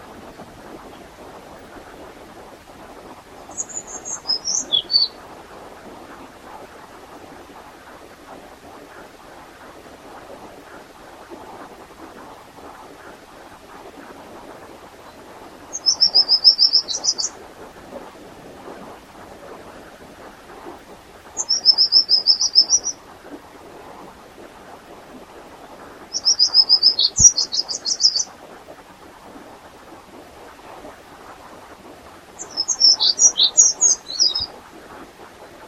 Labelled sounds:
Semicollared Flycatcher (Ficedula semitorquata)